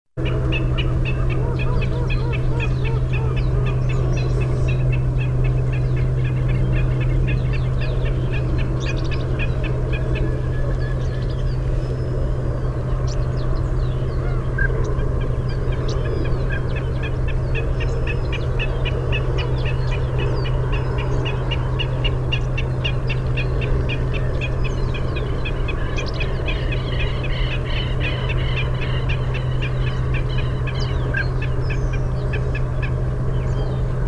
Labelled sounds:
Magellanic Snipe (Gallinago magellanica)
- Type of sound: song
- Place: Estero Lampa, Chile
- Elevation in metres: 450
- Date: 2006-09-06
- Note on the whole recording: song from the ground